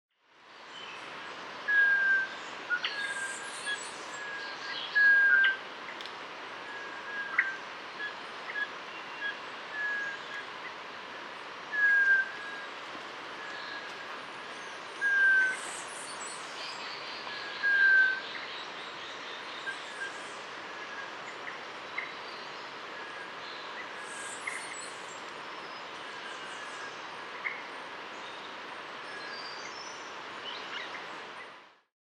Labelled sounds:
Golden-browed Chlorophonia (Chlorophonia callophrys)